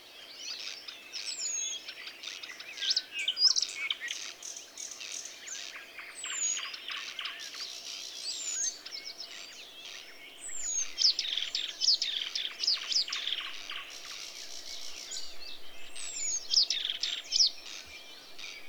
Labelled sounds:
Blyth's Reed Warbler (Acrocephalus dumetorum)